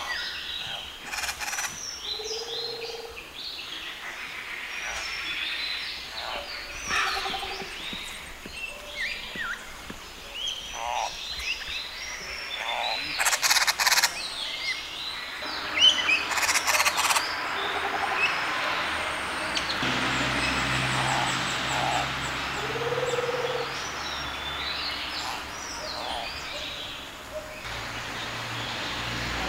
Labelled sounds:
Madagascar Hoopoe (Upupa marginata)